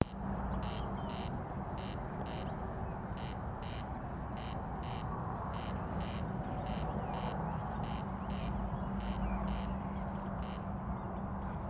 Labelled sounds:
Corn Crake (Crex crex)
- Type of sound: song
- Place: Rozvadiv, Mykolaivs'kyi district, Lviv Oblast, Ukraine
- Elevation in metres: 240
- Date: 2020-05-25 21:00